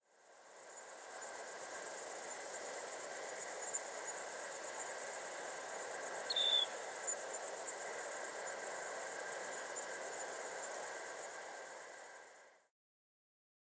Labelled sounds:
Dunlin (Calidris alpina)
- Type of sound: nocturnal flight call
- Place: Landsort, Nynäshamn Municipality, Stockholms län, Sweden
- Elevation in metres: 10
- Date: 2021-08-06 00:00